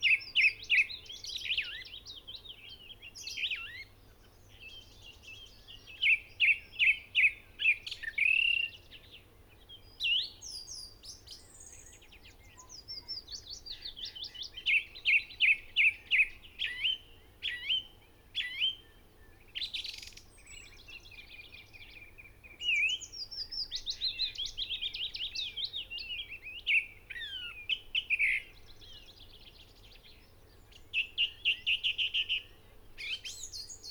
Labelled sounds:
Song Thrush (Turdus philomelos)
- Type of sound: song